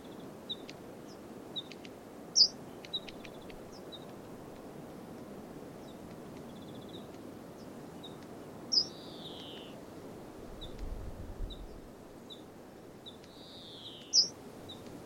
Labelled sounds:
Bluethroat (Luscinia svecica)
- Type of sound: begging call